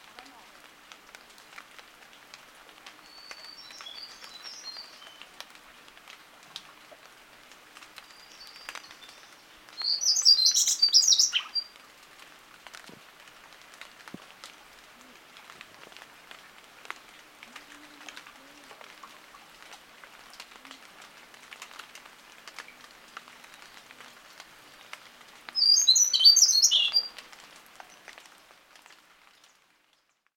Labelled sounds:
Himalayan Shortwing (Brachypteryx cruralis)
- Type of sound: song